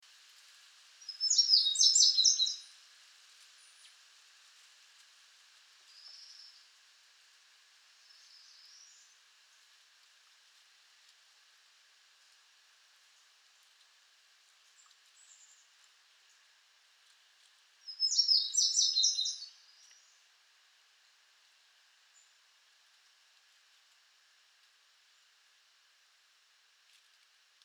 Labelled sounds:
Indigo Bunting (Passerina cyanea)
- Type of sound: song
- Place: McCormack Lake, Mark Twain NF, MO, United States
- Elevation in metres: 180
- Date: 2023-05-22 15:58